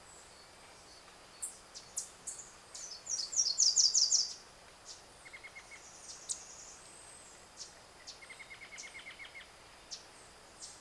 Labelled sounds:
Slate-throated Whitestart (Myioborus miniatus)
- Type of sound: song
- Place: Parque Regional Barbas-Bremen, Filandia, Quindio. Sector Bremen-Buenos Aires, Colombia
- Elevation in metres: 1900
- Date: 2009-04-06 17:25
- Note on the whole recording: Habitat: Bremen to Buenos Aires trail, Secondary and shrubs in montane forest. One bird in a mixed flock of tanangers in the background Weather: Sunny and clear Code: OHM056A2606 Myioborus miniatus Equipment: Marantz PMD 222 with Sennheiser ME 66, TDK 60 SA-II